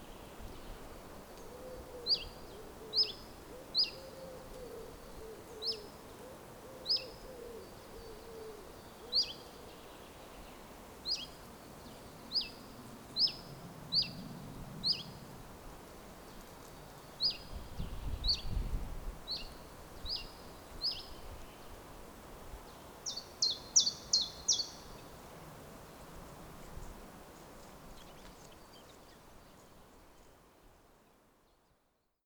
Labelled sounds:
Common Chiffchaff (Phylloscopus collybita)